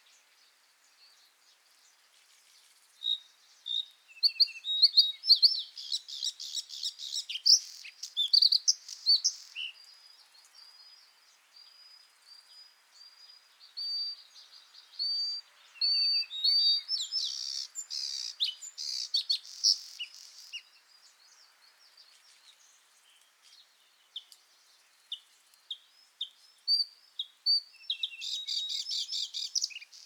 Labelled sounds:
Bluethroat (Luscinia svecica)
- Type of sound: song